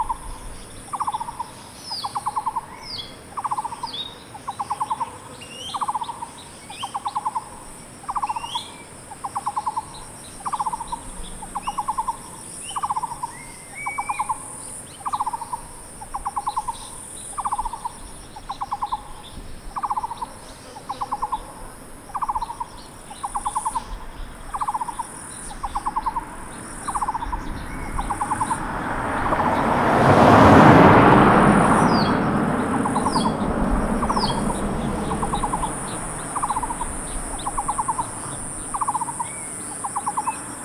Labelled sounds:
Bronzed Drongo (Dicrurus aeneus)
- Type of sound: call